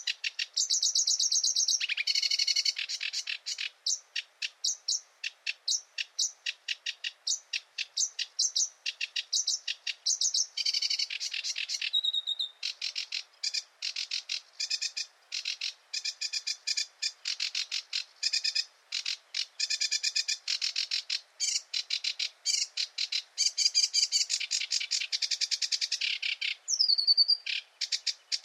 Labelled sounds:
Sedge Warbler (Acrocephalus schoenobaenus)
- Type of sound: song